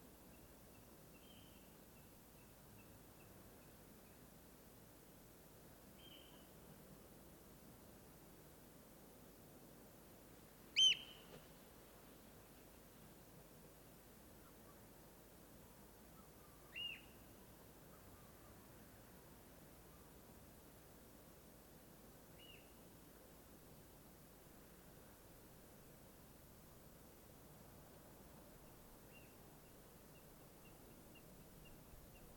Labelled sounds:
Eurasian Oystercatcher (Haematopus ostralegus)
- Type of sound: nocturnal flight call
- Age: adult
- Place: Rùm, Highland Council, Scotland, United Kingdom
- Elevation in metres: 10
- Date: 2021-04-27 23:16